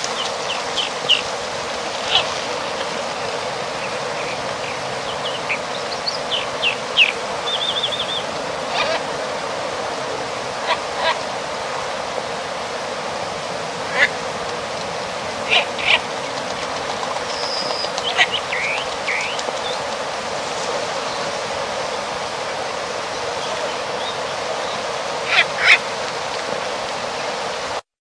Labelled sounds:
White-faced Ibis (Plegadis chihi)
- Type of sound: song